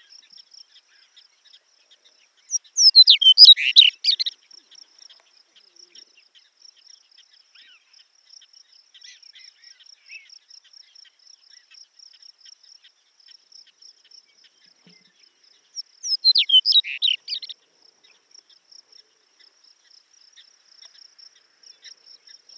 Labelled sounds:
Chestnut-collared Longspur (Calcarius ornatus)